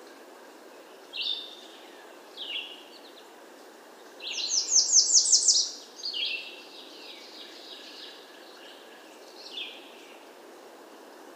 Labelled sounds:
American Redstart (Setophaga ruticilla)
- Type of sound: song